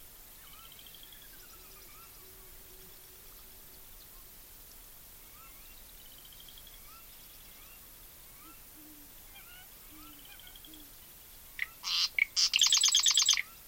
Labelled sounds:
Marsh Wren (Cistothorus palustris)
- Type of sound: song